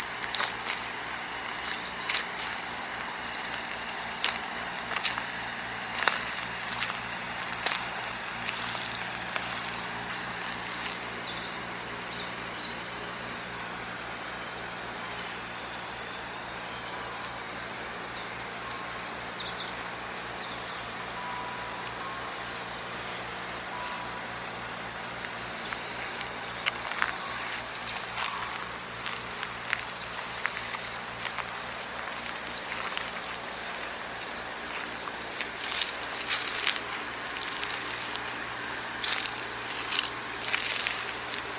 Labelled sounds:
Coal Tit (Periparus ater)
- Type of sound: begging call, call
- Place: Briteiros (Santo Estêvão), Guimarães, Braga, Portugal
- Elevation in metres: 130
- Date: 2022-11-01 10:28